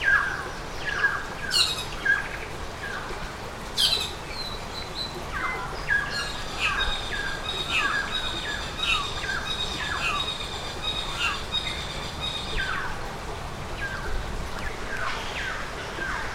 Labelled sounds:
New Zealand Kaka (Nestor meridionalis)